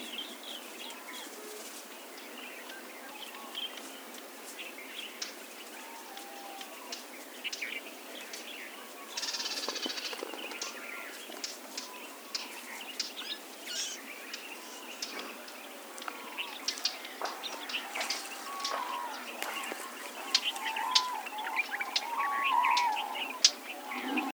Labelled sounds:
Lesser Whitethroat (Curruca curruca)
- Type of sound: call